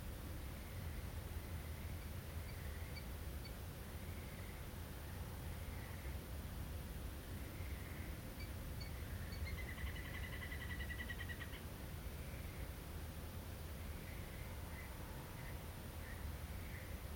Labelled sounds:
Little Grebe (Tachybaptus ruficollis)
- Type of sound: flight call
- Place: Arnhem, Arnhem, Gelderland, Netherlands
- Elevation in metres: 10
- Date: 2015-07-13 02:30